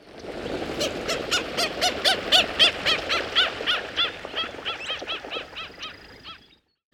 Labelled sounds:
Pied Stilt (Himantopus leucocephalus)
- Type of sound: flight call
- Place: Lake Cargelligo, New South Wales, Australia
- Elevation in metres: 170
- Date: 2013-09-26 18:30